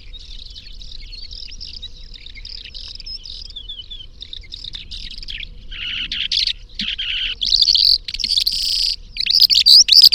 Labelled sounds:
Calandra Lark (Melanocorypha calandra)